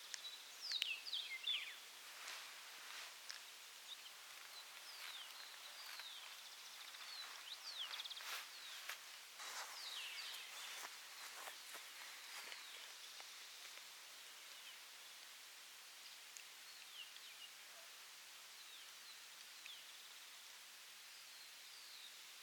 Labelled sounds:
Eastern Meadowlark (Sturnella magna)
- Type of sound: song
- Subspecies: meridionalis
- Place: San Marcos, La Calera, Cundinamarca, Colombia
- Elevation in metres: 2900
- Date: 2017-03-02 08:00